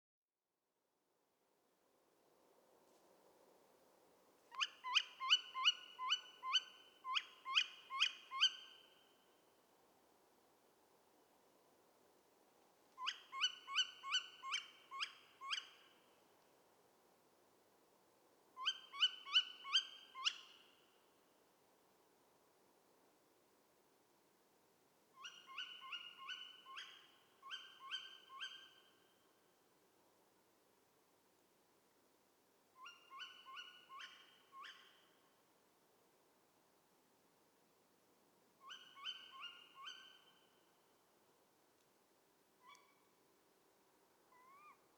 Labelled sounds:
Tawny Owl (Strix aluco)
- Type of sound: begging call, call
- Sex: female, male
- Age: juvenile
- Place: Fröstorp, Tibro, Västergötland, Sweden
- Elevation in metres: 150
- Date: 2015-05-25 03:09
- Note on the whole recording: Call from a nestbox